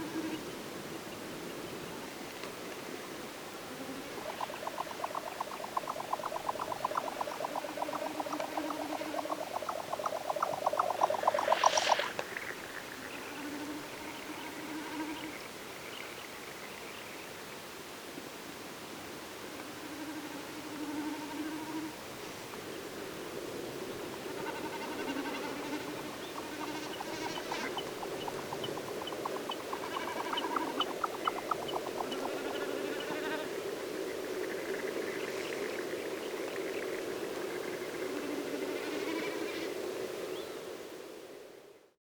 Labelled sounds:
Jack Snipe (Lymnocryptes minimus)
- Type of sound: song